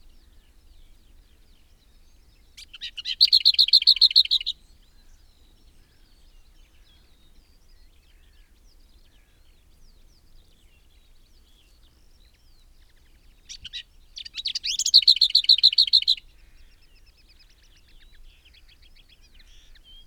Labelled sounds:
Lesser Whitethroat (Curruca curruca)
- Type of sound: song
- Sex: male
- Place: Ryedale District (near Helperthorpe), North Yorkshire, England, United Kingdom
- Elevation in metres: 80
- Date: 2014-04-24 07:37